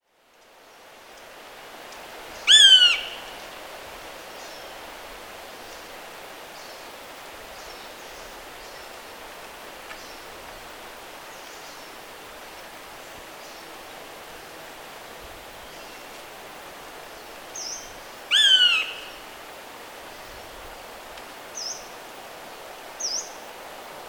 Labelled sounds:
Lesser Yellownape (Picus chlorolophus)
- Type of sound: call
- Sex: male
- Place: Doi Chiang Dao, Den Ya Kat substation, Thailand
- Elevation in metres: 1500
- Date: 2014-12-20 07:15
- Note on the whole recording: Same bird as XC210584. Calling from atop a bare branch at sunrise